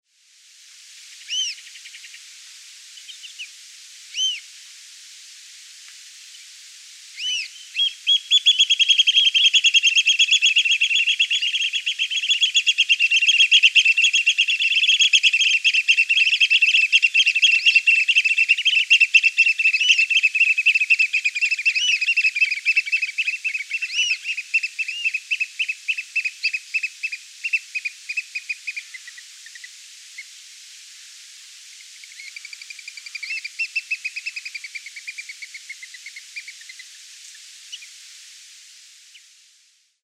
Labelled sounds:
American Oystercatcher (Haematopus palliatus)
- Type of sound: song
- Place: Arroyo Maldonado, Maldonado, Uruguay
- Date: 2005-02-19